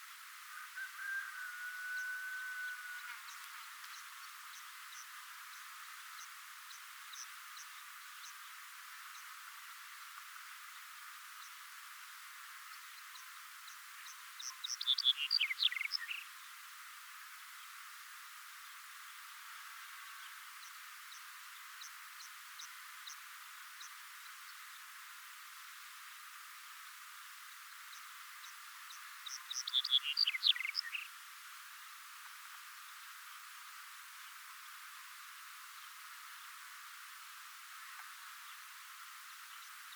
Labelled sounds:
Black-headed Bunting (Emberiza melanocephala)
- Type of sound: song